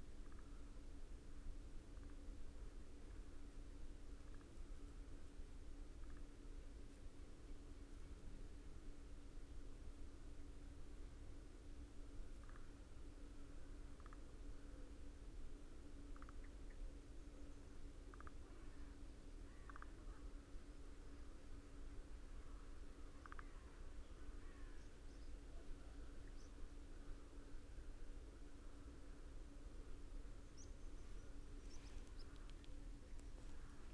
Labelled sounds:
Rook (Corvus frugilegus)